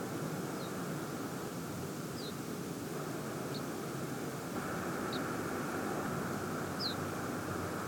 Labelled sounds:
Ortolan Bunting (Emberiza hortulana)
- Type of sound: flight call, nocturnal flight call
- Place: Ottignies-Louvain-la-Neuve, Brabant Wallon, Wallonie, Belgium
- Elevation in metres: 120
- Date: 2020-09-06 02:18
- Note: 5 cries in flight, each 10 seconds apart